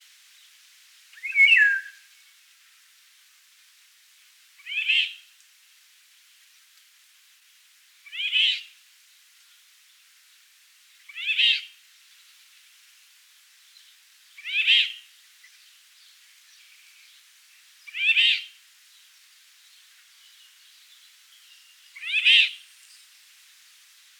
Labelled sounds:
Eurasian Golden Oriole (Oriolus oriolus)
- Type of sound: call, song, whistling song and calls
- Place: Località Poderone, Magliano in Toscana, Grosseto, Italy
- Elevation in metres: 130
- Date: 2004-06-17 05:00